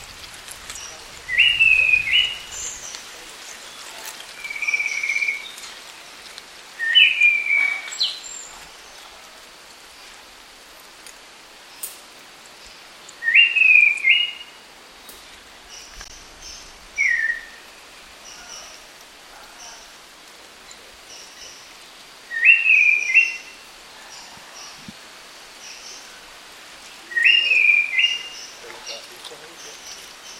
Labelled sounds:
Orange-sided Thrush (Geokichla peronii)
- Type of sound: song